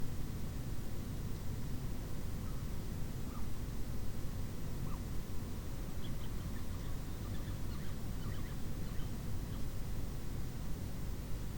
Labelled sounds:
Little Owl (Athene noctua)
- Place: Arrondissement de Bourges (near Boulleret), Cher, Centre-Val de Loire, France
- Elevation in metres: 170
- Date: 2021-10-18 02:43
- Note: Hello, Athena noctua ? not sure, don't know why... Thanks